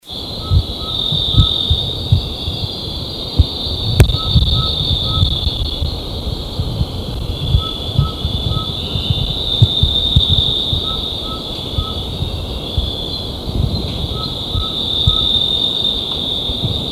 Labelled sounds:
Subtropical Pygmy Owl (Glaucidium parkeri)
- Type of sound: song
- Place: Morona-Santiago: w-slope Cord. de Cutucú, Ecuador
- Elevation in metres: 1525
- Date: 2002-08-19 05:30